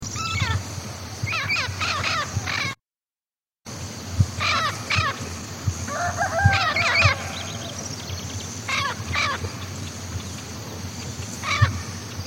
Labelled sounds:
Turquoise-fronted Amazon (Amazona aestiva)
- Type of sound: flight call
- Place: El Palmar, Chuquisaca, Bolivia
- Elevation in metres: 1200
- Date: 1992-03-19
- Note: A pair. On their way from the roost. Early morning